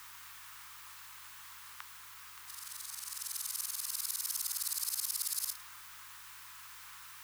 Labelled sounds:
Omocestus haemorrhoidalis
- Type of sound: calling song
- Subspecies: haemorrhoidalis
- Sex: male
- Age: adult
- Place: Töv Aimag, bewaldete Hügel, ca. 20 km nördl. Tereldsch, Mongolia
- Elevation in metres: 1850
- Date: 1997-08-15 17:30
- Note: Filename: omohae05.wav; light: in sunlight; tape no.: S97/1; oder CHA033; Temperatur geschaetzt